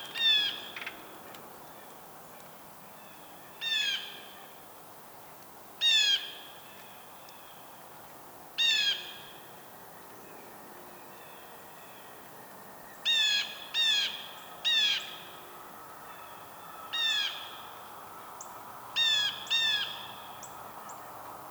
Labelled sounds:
Blue Jay (Cyanocitta cristata)
- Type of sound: call
- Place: George Washington NF, Indian Grave Ridge, Area, Page County, Virginia, United States
- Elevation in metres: 260
- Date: 2024-01-24 12:43